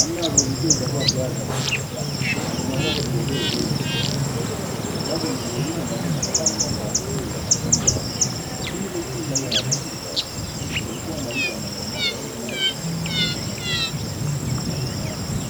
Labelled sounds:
Lesser Striped Swallow (Cecropis abyssinica)
- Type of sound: song
- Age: adult
- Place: Ruma (near Kwoyo), Central, Homa Bay County, Kenya
- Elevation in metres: 1200
- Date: 2023-06-02 07:00